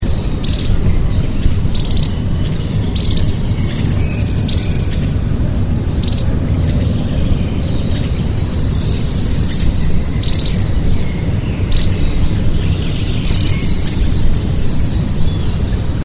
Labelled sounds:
Pallid Spinetail (Cranioleuca pallida)
- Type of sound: alarm call
- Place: Reservatório do Guarapiranga, São Paulo, SP, Brazil
- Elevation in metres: 760
- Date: 2009-11-01 08:20